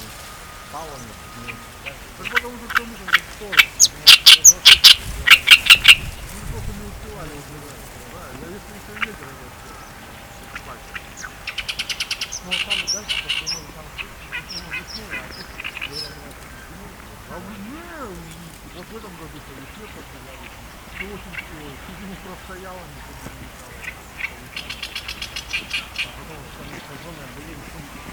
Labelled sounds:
Oriental Reed Warbler (Acrocephalus orientalis)
- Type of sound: song